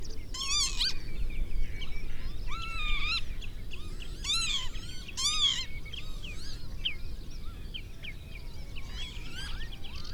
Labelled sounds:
Northern Lapwing (Vanellus vanellus)
- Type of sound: call, song
- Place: Argyll and Bute, Scotland, United Kingdom
- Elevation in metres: 0
- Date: 2015-05-23 05:52
- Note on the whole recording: Lapwing calls ... song ... not filtered ... parabolic ... background noise ... some part of the time the birds bombing a grey heron 2:12 onwards